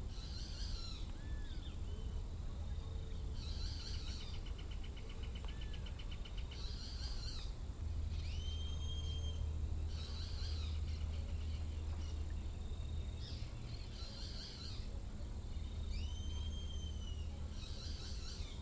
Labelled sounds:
Boat-billed Flycatcher (Megarynchus pitangua)
- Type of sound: song